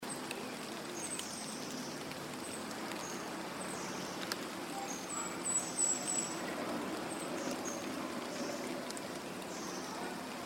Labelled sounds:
Golden-crowned Kinglet (Regulus satrapa)
- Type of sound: song
- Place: Sequim, Clallam County, Washington, United States
- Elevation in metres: 30
- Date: 2018-06-04 13:00